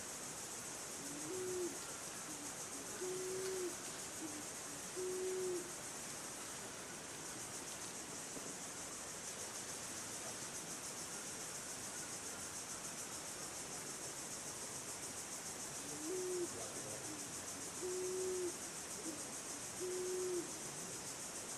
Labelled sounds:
Scaled Pigeon (Patagioenas speciosa)
- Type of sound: song
- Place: Fazenda São Miguel, Itajá, Goiás, Brazil
- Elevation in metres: 550
- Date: 2024-01-19 17:09